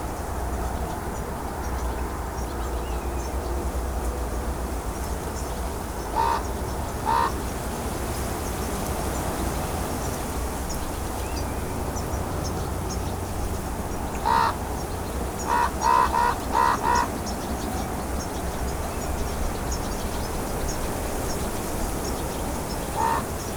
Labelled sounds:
Northern Raven (Corvus corax)
- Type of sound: flight call